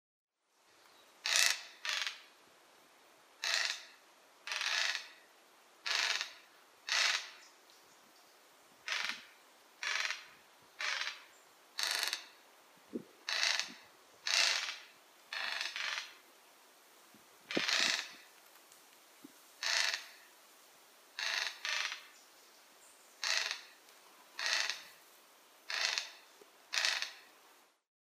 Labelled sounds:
Black-billed Mountain Toucan (Andigena nigrirostris)
- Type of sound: call, song
- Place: Via Semillas de Agua, Monserrate, Cajamarca, Tolima, Colombia
- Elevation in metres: 2800
- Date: 2017-10-26 16:35
- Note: En Grabación tres individuos a una altura de tres metros. Grabación hecha en el marco del Proyecto "Estudio técnico y participativo de la biodiversidad aviar del municipio de Ibagué – Tolima, como estrategia para la consolidación del ecoturismo de aves, la conservación de sus hábitats y el desarrollo de procesos de educación ambiental" Universidad de Ibagué - Rednatur - Colciencias